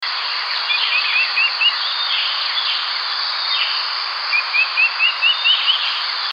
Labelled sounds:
Square-tailed Drongo-Cuckoo (Surniculus lugubris)
- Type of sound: song
- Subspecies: lugubris
- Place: Carita, West Java, Indonesia
- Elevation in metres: 240
- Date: 2012-11-01 10:00